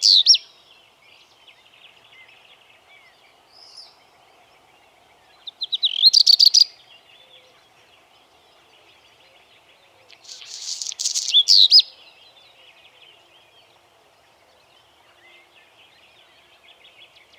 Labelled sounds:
Black Redstart (Phoenicurus ochruros)
- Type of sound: song